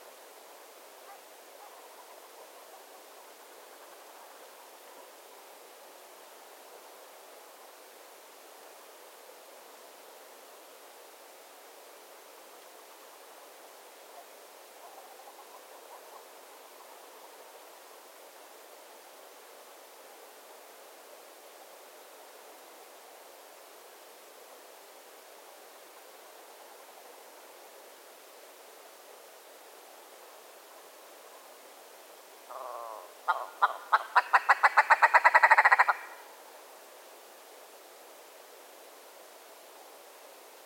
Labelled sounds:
Willow Ptarmigan (Lagopus lagopus)
- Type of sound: song